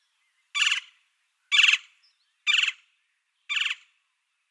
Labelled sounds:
Golden-fronted Woodpecker (Melanerpes aurifrons)
- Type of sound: call
- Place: Salineno, Starr Co., TX, United States
- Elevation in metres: 60
- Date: 2015-03-28 07:30